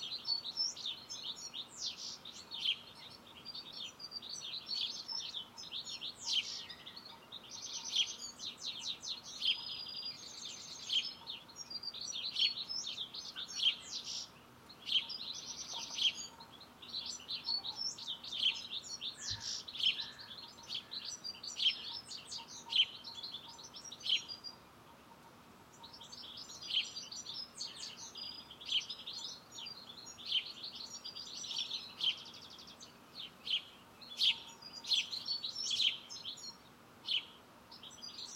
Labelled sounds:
House Sparrow (Passer domesticus)